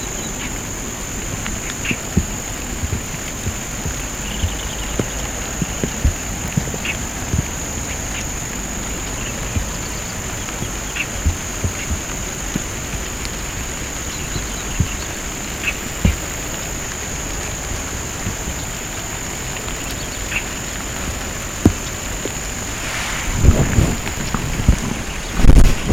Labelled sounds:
Australian Reed Warbler (Acrocephalus australis)
- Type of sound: song